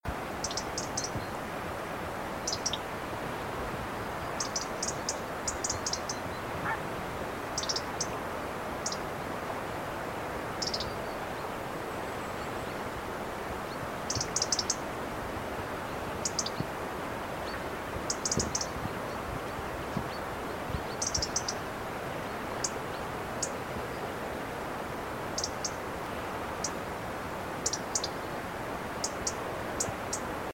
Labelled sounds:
European Robin (Erithacus rubecula)
- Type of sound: call
- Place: Gedser, Kroghage, Denmark
- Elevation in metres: 3
- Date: 2017-11-05 07:31
- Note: A volume increase applied, and also cut away other species (where possible) using Audacity